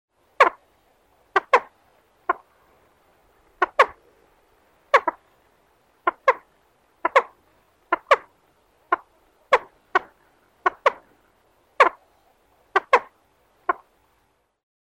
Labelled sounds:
Red-fronted Coot (Fulica rufifrons)
- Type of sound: alarm call
- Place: Estancia La Verdosa (San Enrique), Partido de 25 de Mayo, Buenos Aires, Argentina., Argentina
- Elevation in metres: 50
- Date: 2001-10-20